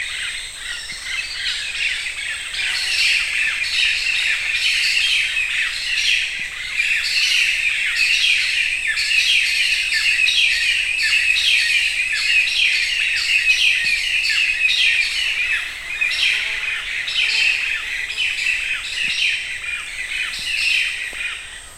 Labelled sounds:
Black Nunbird (Monasa atra)
- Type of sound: song
- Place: Junglaven area, Amazonas, Venezuela
- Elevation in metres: 100
- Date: 1993-11-01
- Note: ID certainty 100%. (Archiv. tape 5 side B track 31 seq. A)